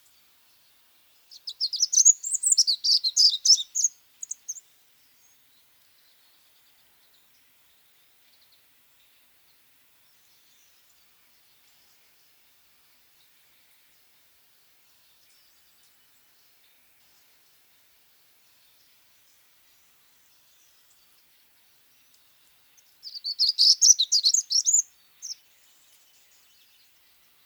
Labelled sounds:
Townsend's Warbler (Setophaga townsendi)
- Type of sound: song